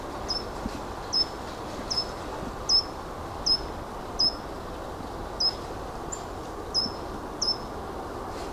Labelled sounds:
Short-toed Treecreeper (Certhia brachydactyla)
- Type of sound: call
- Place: Ussac, Corrèze, Nouvelle-Aquitaine, France
- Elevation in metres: 170
- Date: 2021-01-08 14:30